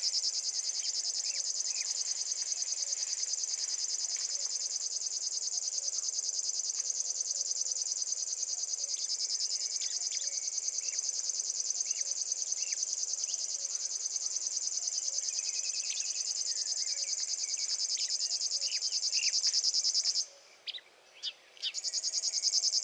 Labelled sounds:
River Warbler (Locustella fluviatilis)